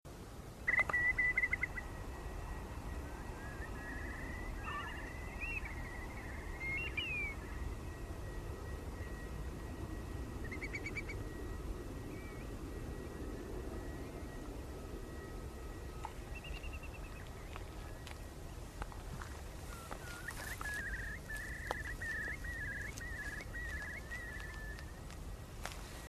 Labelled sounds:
Eurasian Curlew (Numenius arquata)
- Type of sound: call, song
- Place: PN Ria Formosa--salinas do Ramalhete (near Faro), Faro, Faro, Portugal
- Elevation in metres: 0
- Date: 2018-08-27 20:27